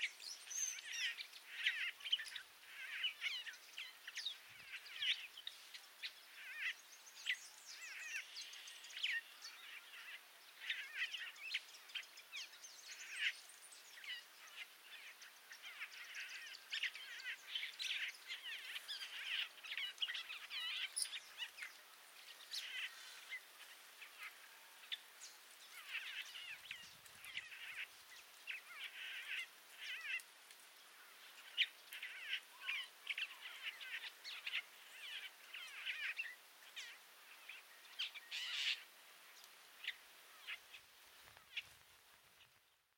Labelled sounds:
Greater Blue-eared Starling (Lamprotornis chalybaeus)